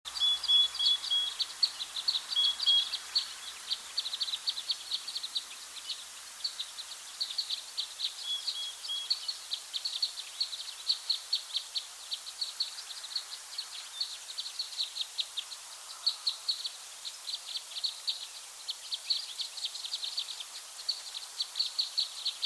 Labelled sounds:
Red Crossbill (Loxia curvirostra)
- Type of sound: call, flight call, song
- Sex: female, male
- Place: refugio de la serpiente, estepa, Sevilla, Andalucía, Spain
- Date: 2015-12-21
- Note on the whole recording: En esta serranía hay una gran población de piquituertos asociados a los pinos carrascos con los que se repobló el lugar. Aunque no utilizan el comedero sí usan el punto de agua, y además se posan cerca para relacionarse entre sí y vocalizar, pues esta especie empieza a criar en pleno invierno. Los diversos cortes de este audio corresponden a los momentos en que los pájaros se acercaban a la zona y vocalizban. Grabación obtenida mediante audiotrampeo, dejando la grabadora en un lugar donde hay un comedero artificial y un punto de agua. El lugar tiene un ecosistema muy particular pues es una serranía repoblada con pino carrasco, Pinus Alepensis, y con uno de los mayores sotobosques de España de palmito, chamaerops Humilis